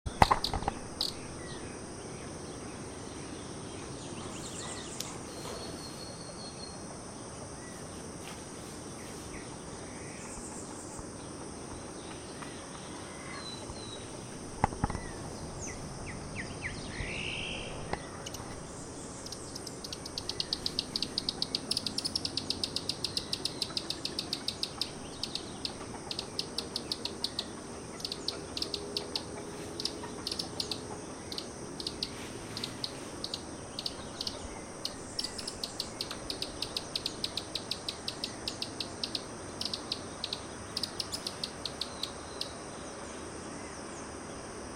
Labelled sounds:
Common Tody-Flycatcher (Todirostrum cinereum)
- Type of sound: song
- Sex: male
- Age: adult
- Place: Foz do Iguaçu, Foz do Iguaçu, Paraná, Brazil
- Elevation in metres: 180
- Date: 2020-09-30 07:52